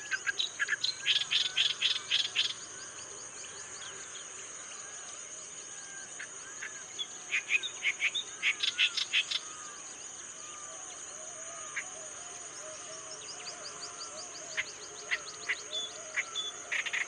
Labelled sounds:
Clamorous Reed Warbler (Acrocephalus stentoreus)
- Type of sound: song